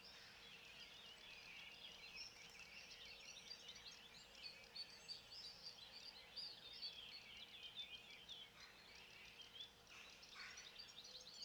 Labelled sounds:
Common Swift (Apus apus)
- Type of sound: flight call